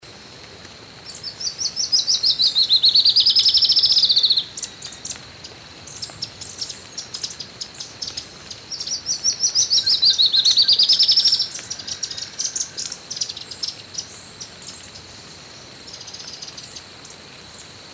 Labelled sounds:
Pale-legged Warbler (Myiothlypis signata)
- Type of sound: call, song
- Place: Jujuy: PN Calilegua, monolith, Argentina
- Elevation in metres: 1700
- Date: 2000-01-26 07:30
- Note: Tape ref. B 352-359